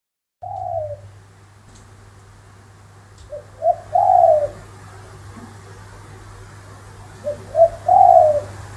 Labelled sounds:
Spotted Dove (Spilopelia chinensis)
- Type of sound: call, song
- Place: Stapok area of Batu Kawa, Bahagian Kuching, Sarawak, Malaysia
- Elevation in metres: 20
- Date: 2018-09-01 09:37
- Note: This bird is perched on the rooftop at the moment. Recording is amplified using Audacity